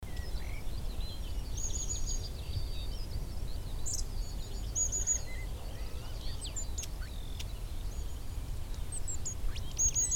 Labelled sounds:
Long-tailed Tit (Aegithalos caudatus)
- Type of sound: begging call, call, flight call
- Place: Ryedale District (near Helperthorpe), North Yorkshire, England, United Kingdom
- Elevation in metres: 80
- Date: 2012-05-21 05:45